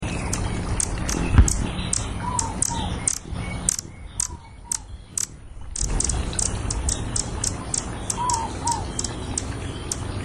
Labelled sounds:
Buff-bellied Hummingbird (Amazilia yucatanensis)
- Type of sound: chatter
- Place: Harlingen, Texas, United States
- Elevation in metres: 15
- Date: 2006-10-27 13:30
- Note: Backyard recording